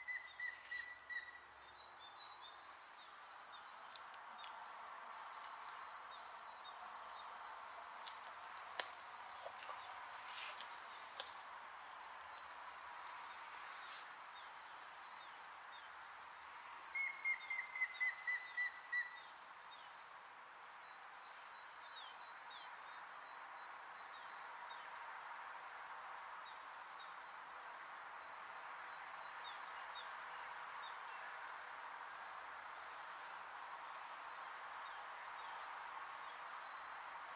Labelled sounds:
Grey-headed Woodpecker (Picus canus)